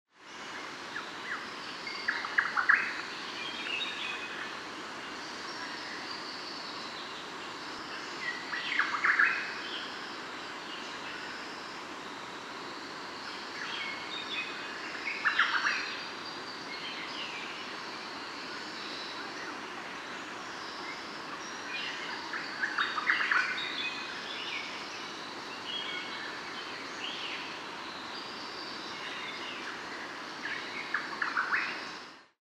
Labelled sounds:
Eastern Nicator (Nicator gularis)